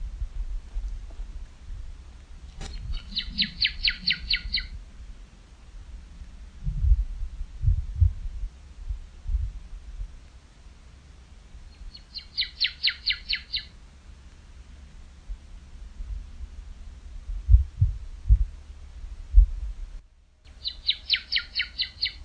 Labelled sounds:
Pyrrhuloxia (Cardinalis sinuatus)
- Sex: male
- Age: adult
- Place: Boca de Potrerillos, Mina, Nuevo León, Mexico
- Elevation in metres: 650
- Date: 2022-07-20 11:00
- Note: Macho aparentemente adulto perchado en Yucca filifera Mismo individuo